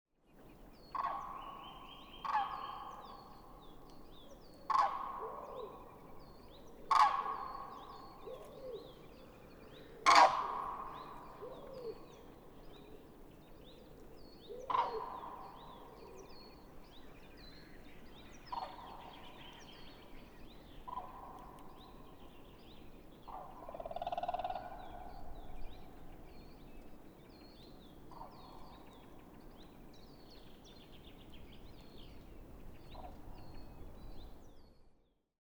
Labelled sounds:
Common Crane (Grus grus)
- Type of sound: call, flight call
- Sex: female, male
- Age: adult
- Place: Gmina Leszno (near Leszno), Powiat warszawski zachodni, mazowieckie, Poland
- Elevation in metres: 90
- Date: 2020-04-05 17:00